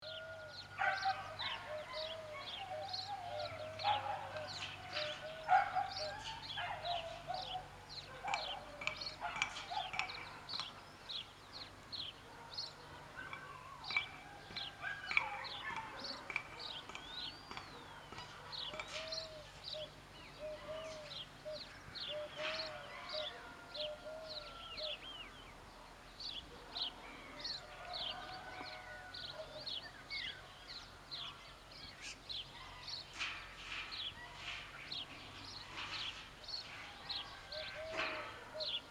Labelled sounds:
Common Starling (Sturnus vulgaris)
- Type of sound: song
- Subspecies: vulgaris
- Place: Toky, Pidvolochys'kyi district, Ternopil's'ka oblast, Ukraine
- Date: 2017-03-06 10:49